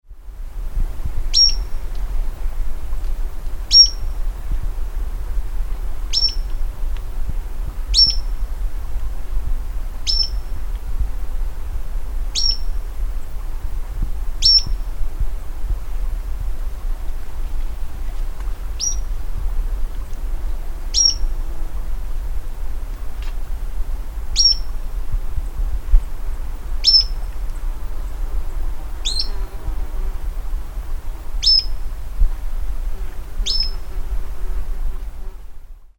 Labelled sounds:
White-chinned Thistletail (Asthenes fuliginosa)
- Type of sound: Call
- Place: Monte Potrero, Huanuco, Peru
- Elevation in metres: 3450
- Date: 2009-05-12 10:00
- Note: First record of this taxa south of Rio Huallaga? Seen well, plumage (and song, not recorded) match plengei